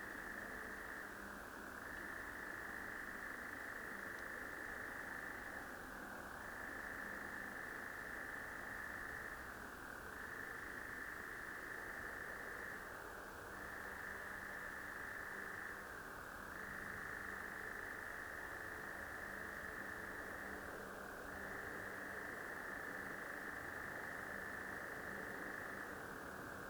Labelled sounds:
European Nightjar (Caprimulgus europaeus)